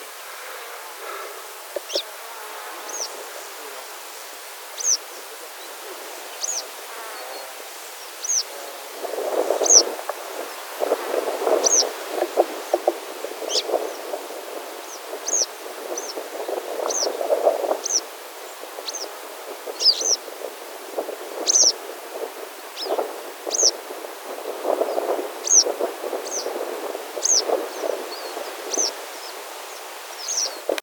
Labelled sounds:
Eastern Yellow Wagtail (Motacilla tschutschensis)
- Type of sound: alarm call
- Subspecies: macronyx
- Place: Ikh Tashgay, Dornod, Mongolia
- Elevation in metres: 700
- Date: 2019-07-22 07:30
- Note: flight alarm call